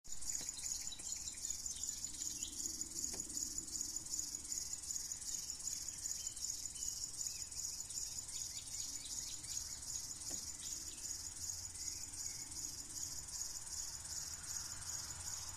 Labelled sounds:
River Warbler (Locustella fluviatilis)
- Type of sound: song
- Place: Ledberg, Linköping Municipality, Östergötlands län, Sweden
- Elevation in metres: 70
- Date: 2022-05-28 00:00
- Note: Bird hidden in small trees alongside a riverbank. Audio recorded with a shotgun microphone connected to a mobile phone